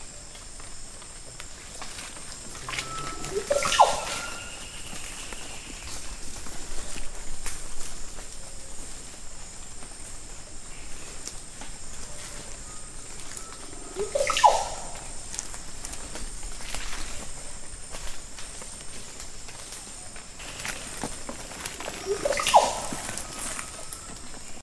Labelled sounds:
Russet-backed Oropendola (Psarocolius angustifrons)
- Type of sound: song